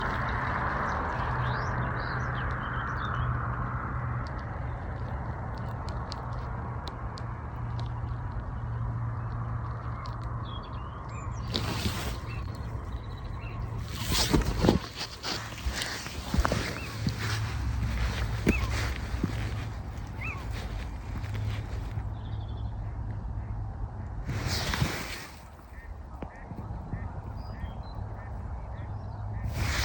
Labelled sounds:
Little Owl (Athene noctua)